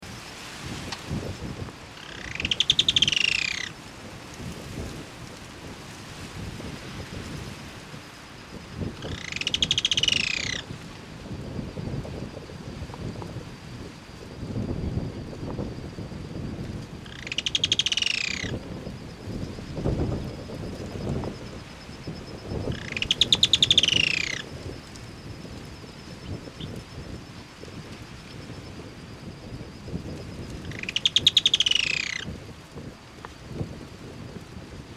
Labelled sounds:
Curve-billed Reedhaunter (Limnornis curvirostris)
- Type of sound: song
- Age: adult
- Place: Corredor do Pinheiro road, Cordões Litorâneos region, Rio Grande, Rio Grande do Sul, Brazil
- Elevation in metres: 10
- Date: 2019-11-22 08:00